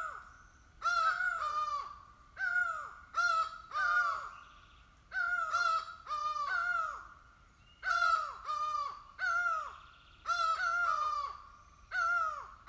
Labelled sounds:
Laughing Falcon (Herpetotheres cachinnans)
- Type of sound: duet